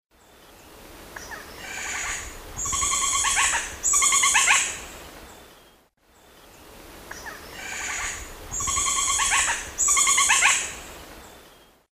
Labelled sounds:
Powerful Woodpecker (Campephilus pollens)
- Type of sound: alarm call
- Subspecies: pollens
- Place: Pichincha: Tandayapa ridge 3 km SSW Tandayapa, Ecuador
- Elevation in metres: 2250